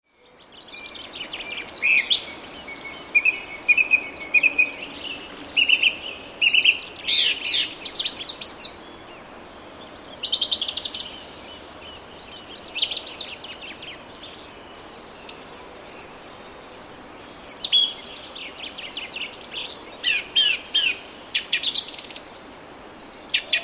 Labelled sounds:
Song Thrush (Turdus philomelos)
- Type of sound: song
- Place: Sisalde, Ames, A Coruña, Galicia, Spain
- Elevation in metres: 30
- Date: 2021-02-17 08:30